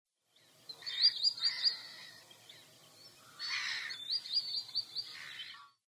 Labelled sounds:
Green Sandpiper (Tringa ochropus)
- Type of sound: flight call
- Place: Hjälstaviken, Uppland, Sweden
- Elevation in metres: 50
- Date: 2011-07-12 21:00